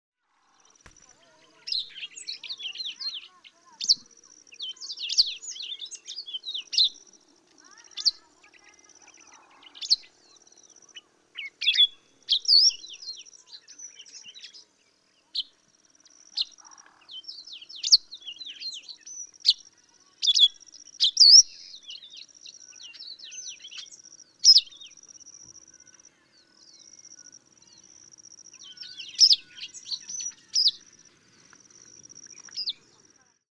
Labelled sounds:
Cape Wagtail (Motacilla capensis)
- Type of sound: call
- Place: River wetland east of Mbala, Northern province, Zambia
- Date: 2016-09-16 09:00